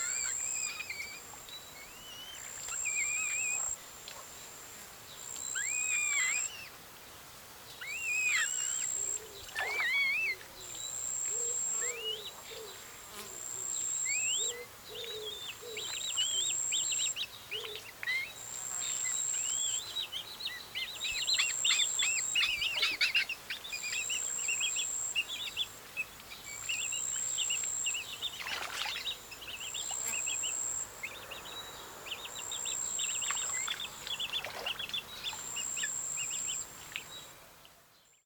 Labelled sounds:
Eurasian Coot (Fulica atra)
- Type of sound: begging call